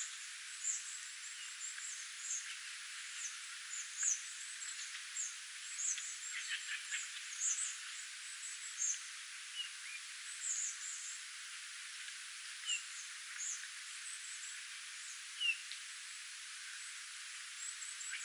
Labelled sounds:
Hawfinch (Coccothraustes coccothraustes)
- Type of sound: call